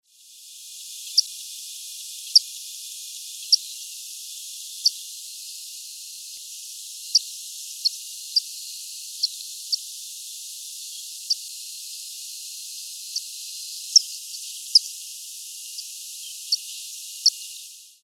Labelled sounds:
White-rumped Sandpiper (Calidris fuscicollis)
- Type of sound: call
- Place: Acambuco, Tartagal, Salta, Argentina
- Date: 2005-06-10